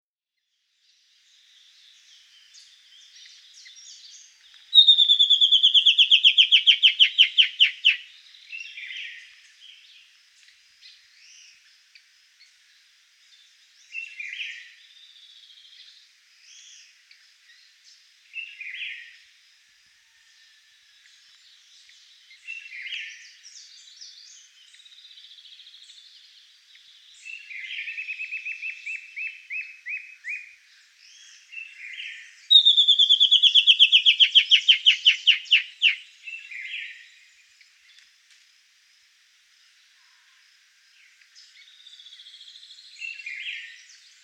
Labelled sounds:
White-bellied Antbird (Myrmeciza longipes)
- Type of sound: song
- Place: Mana Dulce, Cundinamarca, Colombia
- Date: 2010-01-05 08:20